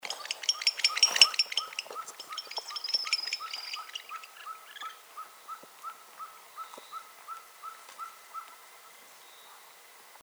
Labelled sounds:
American Barn Owl (Tyto furcata)
- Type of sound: call
- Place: Edinburg, Hidalgo, Texas, United States
- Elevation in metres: 20
- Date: 2013-11-15 00:30
- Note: Natural metallic clinking notes from unseen birds (same as in XC154980) from static perch in open Prosopis brushland. Moon was 2/3 full and waxing, giving off much light. Lots of vocalizations from night birds this night